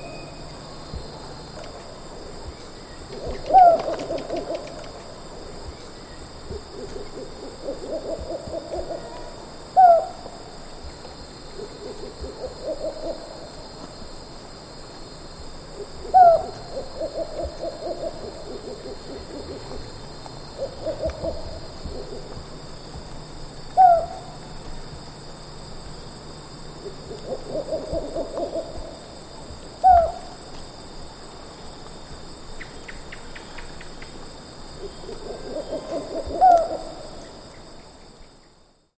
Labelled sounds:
Collared Scops Owl (Otus lettia)
- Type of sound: call